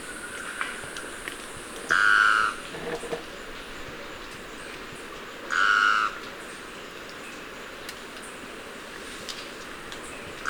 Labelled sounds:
Southern Bentbill (Oncostoma olivaceum)
- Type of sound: song
- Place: Rincon Mosquito, Mingueo, Dibulla, La Guajira, Colombia
- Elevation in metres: 50
- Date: 2015-12-09 10:30
- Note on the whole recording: Bosque seco, franja de vegetacion a orillas de una pequena quebrada, rodeada por potreros enmalezados. Cantando a menos de dos metros del suelo